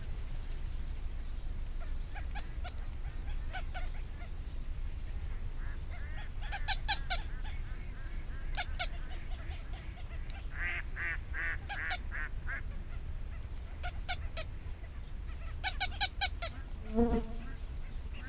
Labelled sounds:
Little Bittern (Ixobrychus minutus)
- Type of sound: begging call